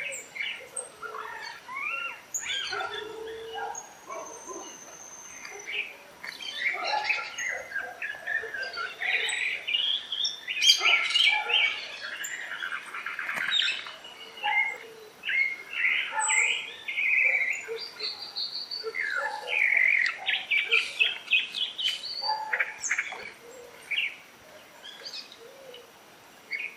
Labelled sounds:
Chalk-browed Mockingbird (Mimus saturninus)
- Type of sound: song